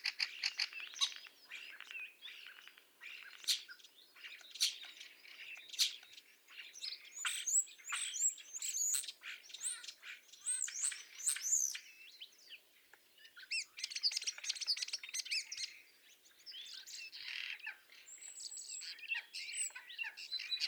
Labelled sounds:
Common Starling (Sturnus vulgaris)
- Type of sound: song